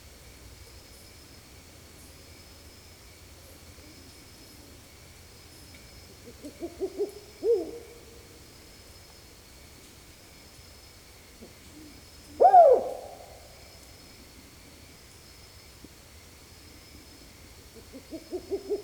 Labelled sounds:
Black-banded Owl (Strix huhula)